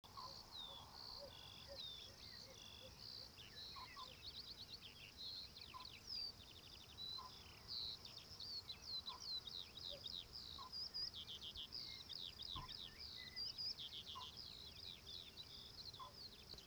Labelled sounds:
Eurasian Skylark (Alauda arvensis)
- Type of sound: song
- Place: Urbino, Provincia di Pesaro e Urbino, Marche, Italy
- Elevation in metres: 440
- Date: 2017-05-16 19:00
- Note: In the country. Can be an emberiza citrinella?